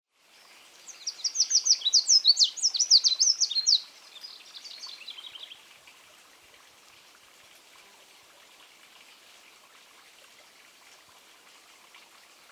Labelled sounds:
Red-faced Warbler (Cardellina rubrifrons)
- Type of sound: song
- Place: Marshall Gulch, Pima Co. Arizona, United States
- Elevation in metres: 2550
- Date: 2011-06-08 10:21
- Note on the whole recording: Song given from near the nest, not far from a small stream. 1st and 4th song phrases in this cut are longer than typical